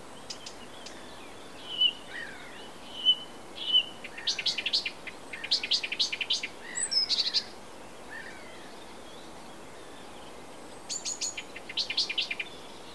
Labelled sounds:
Blyth's Reed Warbler (Acrocephalus dumetorum)